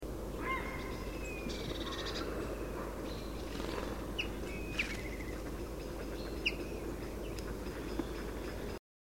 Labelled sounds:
Black Kite (Milvus migrans)
- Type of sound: flight call
- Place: Le Montellier, Ain, Auvergne-Rhône-Alpes, France
- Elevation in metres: 280
- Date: 2018-12-15 09:00